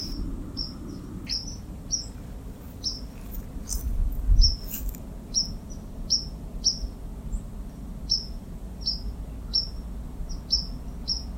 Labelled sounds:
White-throated Sparrow (Zonotrichia albicollis)
- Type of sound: call
- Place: Fort Bragg, Mendocino County, California, United States
- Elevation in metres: 10
- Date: 2018-12-30 08:30